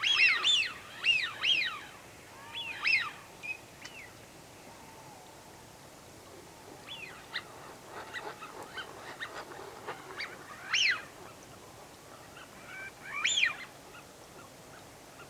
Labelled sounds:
Eurasian Wigeon (Mareca penelope)
- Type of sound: call